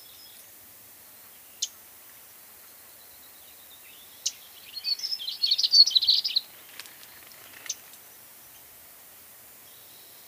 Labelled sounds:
Black-throated Grey Warbler (Setophaga nigrescens)